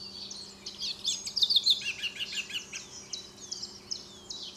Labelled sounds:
Eurasian Blackcap (Sylvia atricapilla)
- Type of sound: aberrant, song
- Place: Leersum, Utrechtse Heuvelrug, Utrecht, Netherlands
- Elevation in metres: 5
- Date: 2020-06-10 8:36